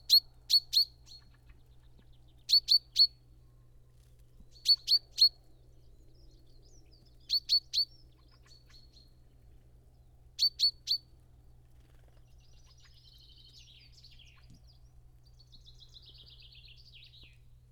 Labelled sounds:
Common Chaffinch (Fringilla coelebs)
- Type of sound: call
- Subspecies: coelebs
- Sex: male
- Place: Ryedale District (near West Heslerton), North Yorkshire, England, United Kingdom
- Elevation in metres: 160
- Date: 2018-04-09 05:30